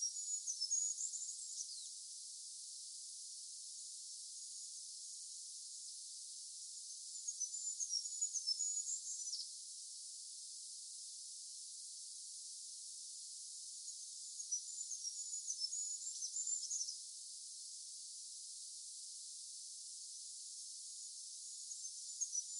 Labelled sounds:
Goldcrest (Regulus regulus)
- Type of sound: song